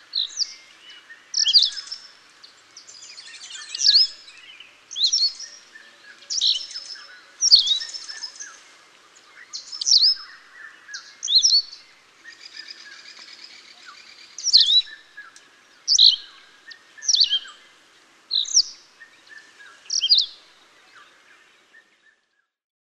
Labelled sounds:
Wood Pipit (Anthus nyassae)
- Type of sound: song